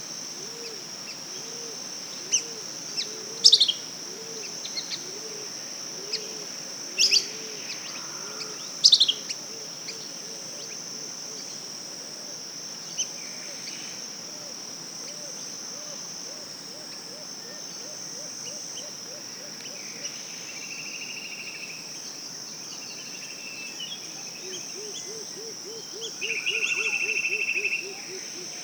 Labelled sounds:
Scaly-breasted Honeyeater (Lichmera squamata)